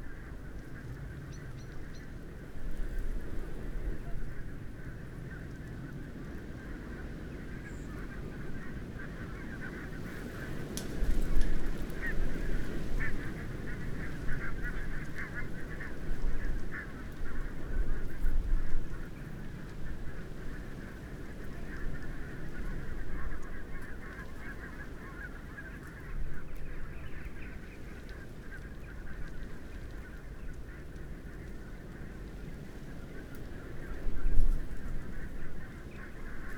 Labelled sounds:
Barnacle Goose (Branta leucopsis)